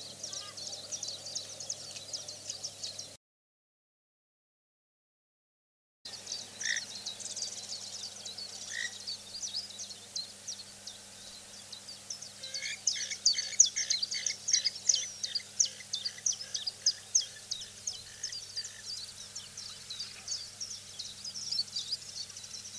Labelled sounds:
Western Swamphen (Porphyrio porphyrio)
- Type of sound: call